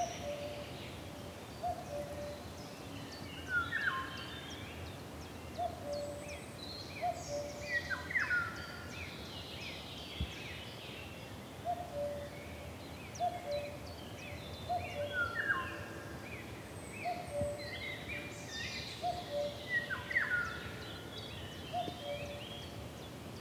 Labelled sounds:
Eurasian Golden Oriole (Oriolus oriolus)
- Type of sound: song